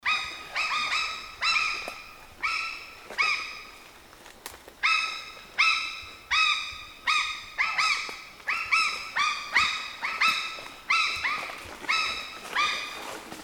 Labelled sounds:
Grey Crow (Corvus tristis)
- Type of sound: flight call
- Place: Varirata National Park, National Capital District, Papua New Guinea
- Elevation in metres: 700
- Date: 2008-07-24 11:00
- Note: more than one bird calling